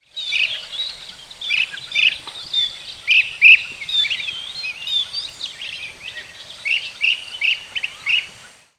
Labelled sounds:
Blue-throated Bee-eater (Merops viridis)
- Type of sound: call
- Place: Tambon Huai Mae Priang, Amphoe Kaeng Krachan, Chang Wat Phetchaburi, Thailand
- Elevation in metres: 220
- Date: 2016-04-13 08:30